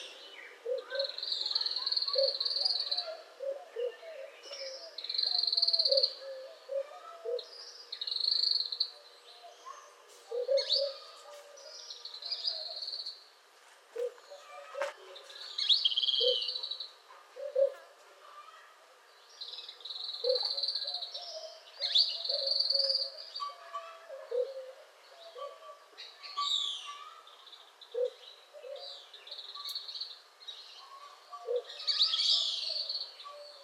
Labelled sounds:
Thick-billed Kingbird (Tyrannus crassirostris)
- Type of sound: call